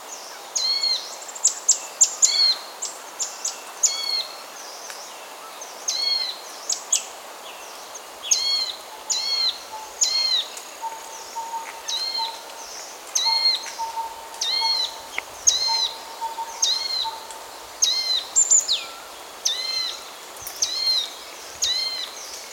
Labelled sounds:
Chestnut-vented Nuthatch (Sitta nagaensis)
- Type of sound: call
- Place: Phường 4 (near Thành phố Đà Lạt), Thành phố Đà Lạt, Lâm Đồng, Vietnam
- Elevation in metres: 1400
- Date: 2018-03-31 08:00
- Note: On open pine forest ridge